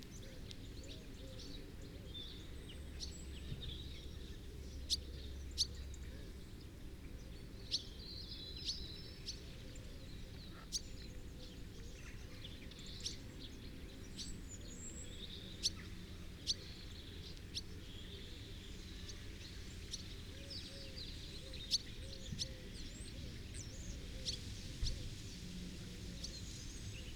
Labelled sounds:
Barn Swallow (Hirundo rustica)